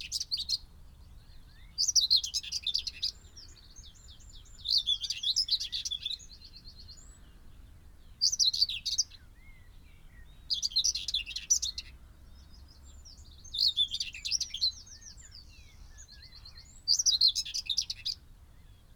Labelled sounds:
Common Whitethroat (Curruca communis)
- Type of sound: song